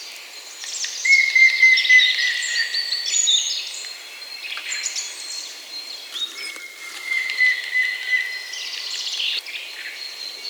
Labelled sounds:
Grey-headed Woodpecker (Picus canus)
- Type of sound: song
- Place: Włodawa (near Żłobek), włodawski, lubelskie, Poland
- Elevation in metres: 160
- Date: 2019-03-21 09:00